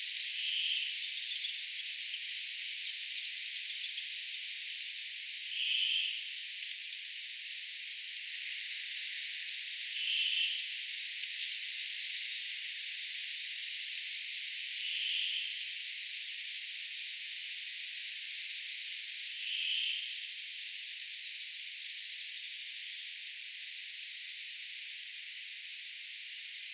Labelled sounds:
Brambling (Fringilla montifringilla)
- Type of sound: call
- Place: Baikal Ringing Station, Tankhoy, Irkutsk, Russian Federation
- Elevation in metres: 440
- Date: 2018-06-08 12:36